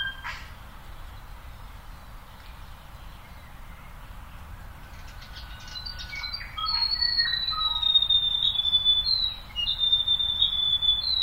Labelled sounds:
Grey Gerygone (Gerygone igata)